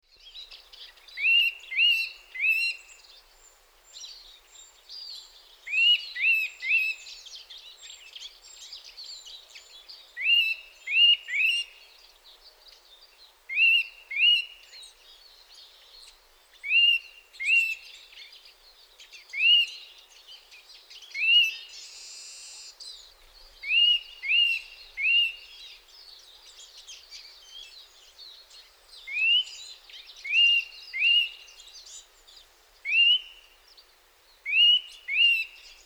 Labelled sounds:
Eurasian Nuthatch (Sitta europaea)
- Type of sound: call
- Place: Gmina Lipowiec Kościelny, mławski, mazowieckie, Poland
- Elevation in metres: 170
- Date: 2017-02-27 09:00